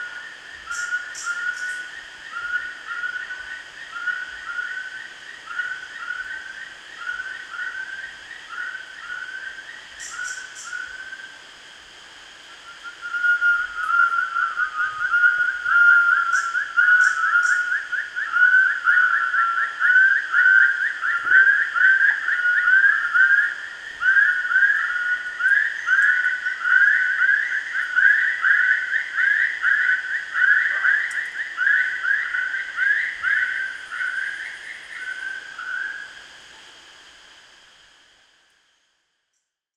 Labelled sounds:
Rufous-throated Partridge (Arborophila rufogularis)
- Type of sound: song